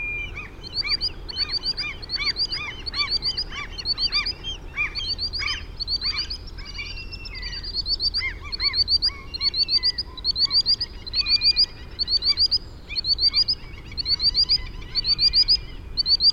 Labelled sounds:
Common Sandpiper (Actitis hypoleucos)